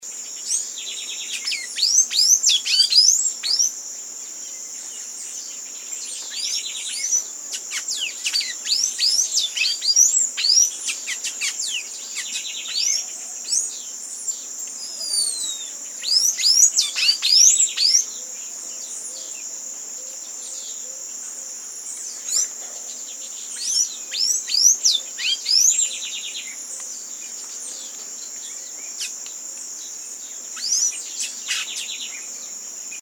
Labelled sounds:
Sayaca Tanager (Thraupis sayaca)
- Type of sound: song
- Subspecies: sayaca
- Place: Reserva Ecológica de Guapiaçu, RJ, Brazil
- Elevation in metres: 35
- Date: 2005-04-10 10:05
- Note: Song from a pair